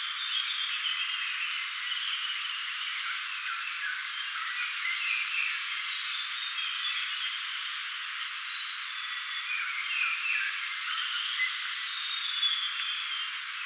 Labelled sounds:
Swynnerton's Robin (Swynnertonia swynnertoni)